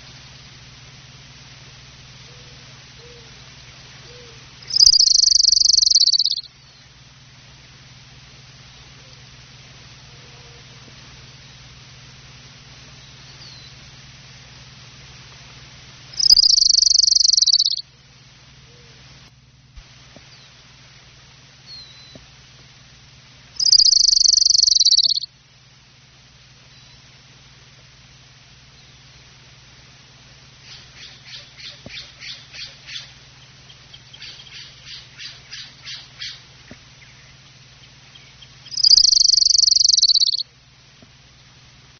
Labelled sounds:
Orange-crowned Warbler (Leiothlypis celata)
- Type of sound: song